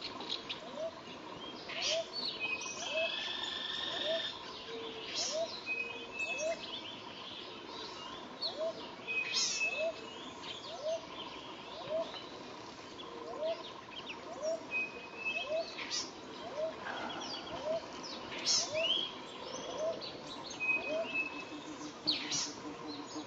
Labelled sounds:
Ecuadorian Ground Dove (Columbina buckleyi)
- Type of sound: song